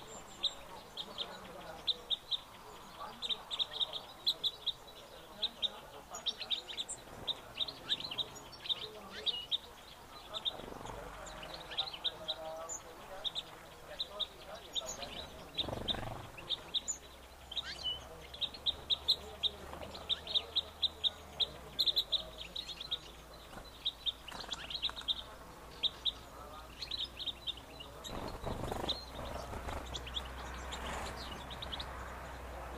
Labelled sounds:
Red Crossbill (Loxia curvirostra)